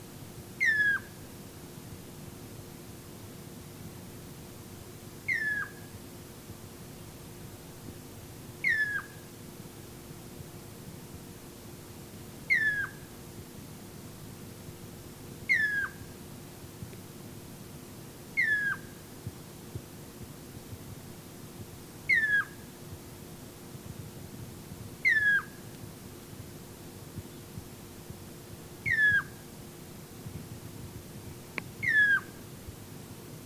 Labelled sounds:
Chestnut-crowned Antpitta (Grallaria ruficapilla)
- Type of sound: call